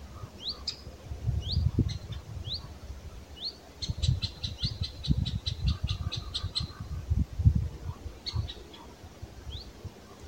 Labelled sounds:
Middle Spotted Woodpecker (Dendrocoptes medius)
- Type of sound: call